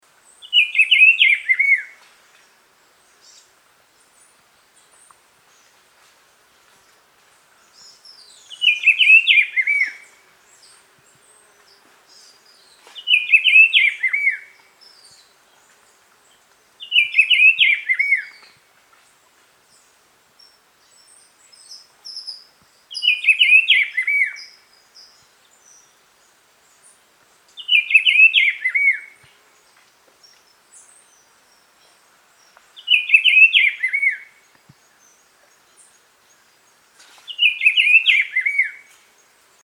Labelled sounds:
Rufous-browed Peppershrike (Cyclarhis gujanensis)
- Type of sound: song
- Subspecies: coibae
- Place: Coiba Island, Panama
- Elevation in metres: 10
- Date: 2016-12-24